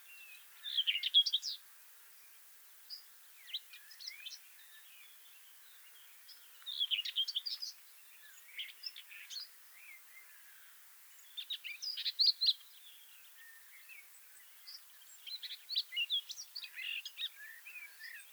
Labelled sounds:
Common Whitethroat (Curruca communis)
- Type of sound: song